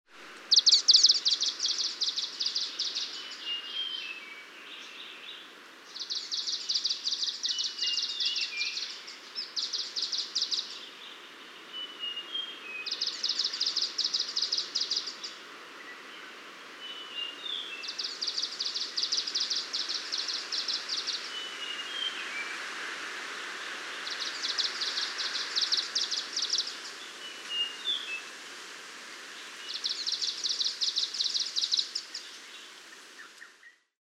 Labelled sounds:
Chapin's Apalis (Apalis chapini)